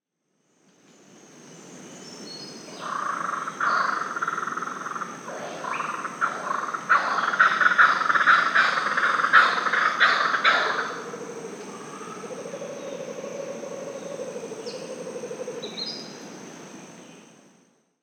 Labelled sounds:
Laughing Kookaburra (Dacelo novaeguineae)
- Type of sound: call
- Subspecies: novaeguineae
- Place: Tully Falls National Park, Queensland, Australia
- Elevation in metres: 850
- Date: 2017-01-23 08:30